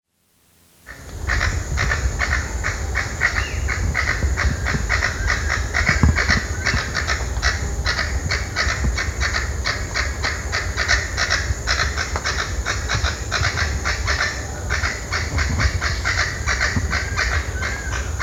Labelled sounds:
Ivory-billed Aracari (Pteroglossus azara)
- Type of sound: call
- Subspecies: flavirostris
- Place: Morona-Santiago: e-slope Cord. de Cutucú: Uuntsuants, Ecuador
- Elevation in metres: 700
- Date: 2002-01-24 10:45